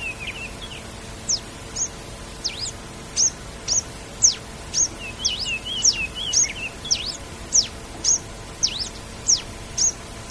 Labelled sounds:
Rusty-browed Warbling Finch (Microspingus erythrophrys)
- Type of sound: dawn song